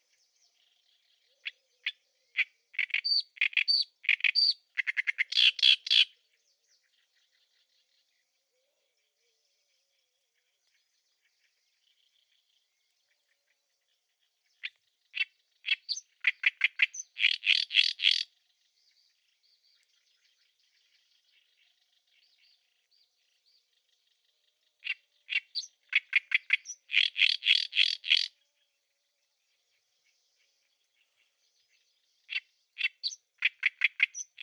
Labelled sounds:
Oriental Reed Warbler (Acrocephalus orientalis)
- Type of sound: song